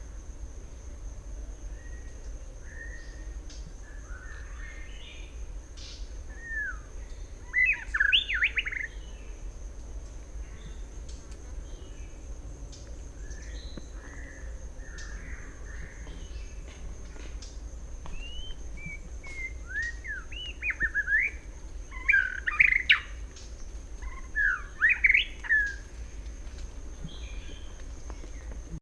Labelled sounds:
White-rumped Shama (Copsychus malabaricus)
- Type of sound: song